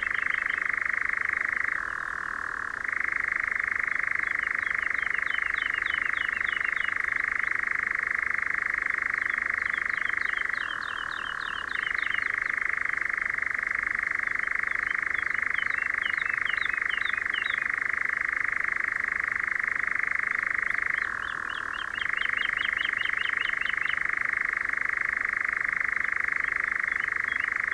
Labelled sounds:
European Nightjar (Caprimulgus europaeus)
- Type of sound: song